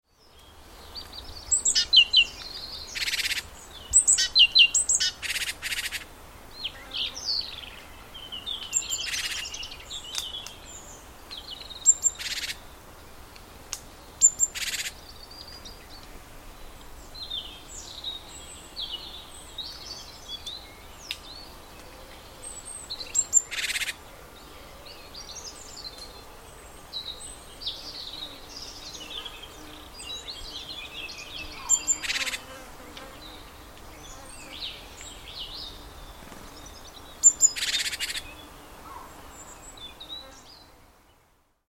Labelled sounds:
Great Tit (Parus major)
- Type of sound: call
- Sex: female, male
- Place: Enseada de Espiñeiro, Arousa, Pontevedra, Galicia, Spain
- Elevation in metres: 0
- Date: 2021-03-31 16:30
- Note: A couple foraging in a willow